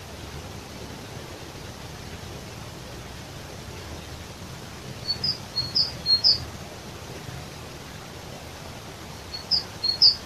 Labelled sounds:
Great Tit (Parus major)
- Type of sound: song